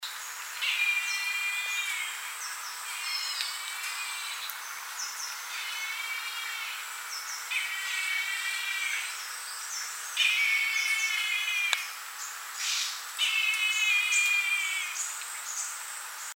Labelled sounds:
Brahminy Kite (Haliastur indus)
- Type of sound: call
- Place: Salim Bird Sanctuary, North Goa, Goa, India
- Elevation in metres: 0
- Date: 2017-12-12 08:30